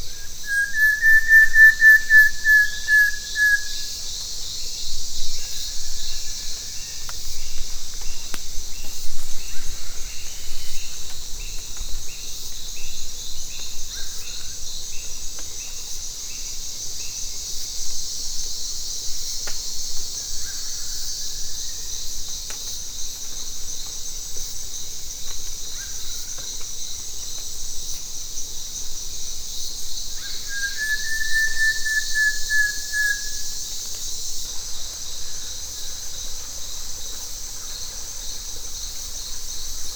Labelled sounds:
Streak-chested Antpitta (Hylopezus perspicillatus)
- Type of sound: song